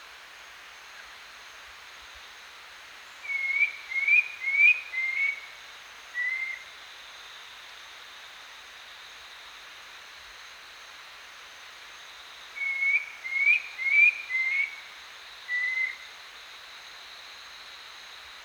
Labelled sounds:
Flutist Wren (Microcerculus ustulatus)
- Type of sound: song